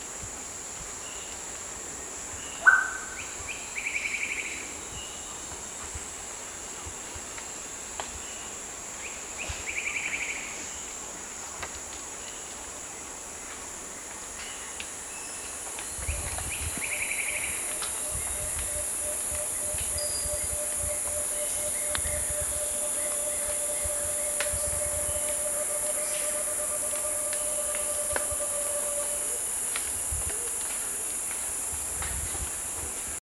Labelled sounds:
Striated Antthrush (Chamaeza nobilis)